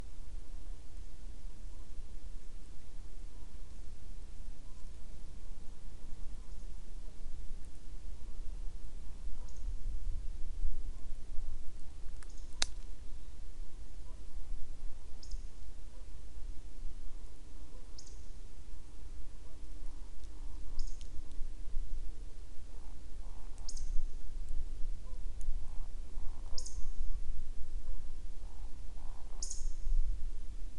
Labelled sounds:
Eurasian Woodcock (Scolopax rusticola)
- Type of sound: dawn song, nocturnal flight call
- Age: adult
- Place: Bishops Wood, near Chipnall, Shropshire/Staffordshire, England, United Kingdom
- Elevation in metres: 140
- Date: 2021-05-17 04:00